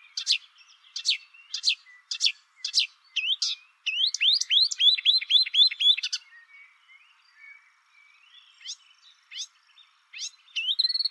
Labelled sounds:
Marsh Warbler (Acrocephalus palustris)
- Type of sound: song